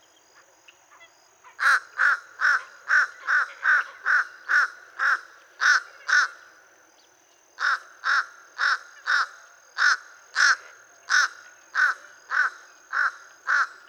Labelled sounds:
Fish Crow (Corvus ossifragus)
- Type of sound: call